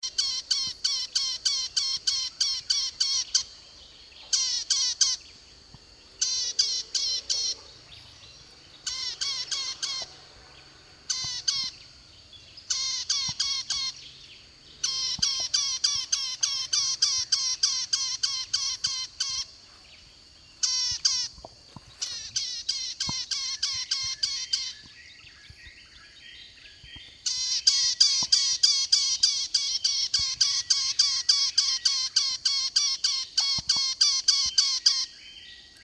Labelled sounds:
Rufous-tailed Tailorbird (Orthotomus sericeus)
- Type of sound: alarm call
- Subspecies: hesperius
- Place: Kandis, Kabupaten Siak, Riau, Indonesia
- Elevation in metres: 10
- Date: 2018-01-30 10:00